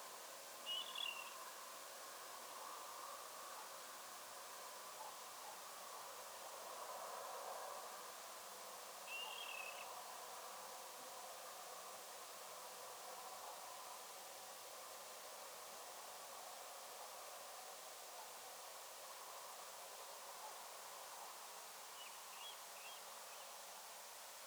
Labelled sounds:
Water Rail (Rallus aquaticus)
- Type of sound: nocturnal flight call
- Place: Hov, Uppsala, Uppsala län, Sweden
- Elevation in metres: 30
- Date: 2024-04-30 23:35